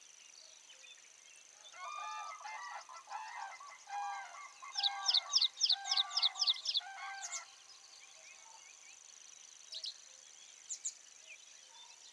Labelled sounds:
Common Crane (Grus grus)
- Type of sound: duet
- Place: Lawki Swamp, Biebrza NP, Gm. Trzcianne, moniecki, podlaskie, Poland
- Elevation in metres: 100
- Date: 2020-06-17 5:10
- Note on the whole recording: automatic record, open swamp, at least 4 families